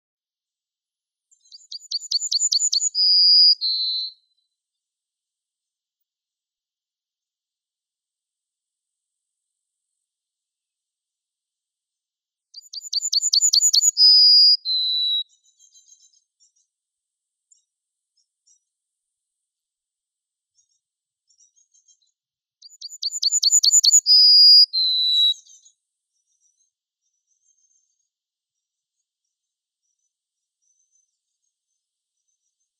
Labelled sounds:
Yellowhammer (Emberiza citrinella)
- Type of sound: song
- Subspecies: citrinella
- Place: Gmina Medyka, przemyski, Województwo podkarpackie, Poland
- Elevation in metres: 280
- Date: 2017-07-21 16:00